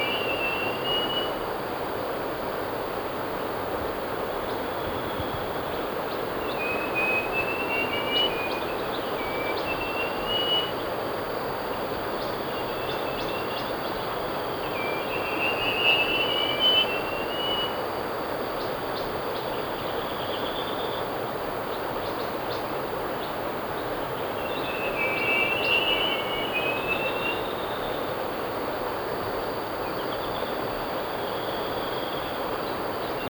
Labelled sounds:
Scaly-crowned Babbler (Malacopteron cinereum)
- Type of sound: song